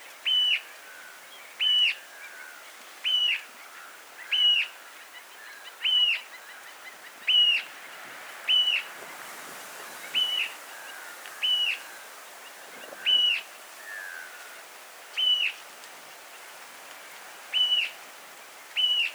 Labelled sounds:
Tschudi's Nightjar (Systellura decussata)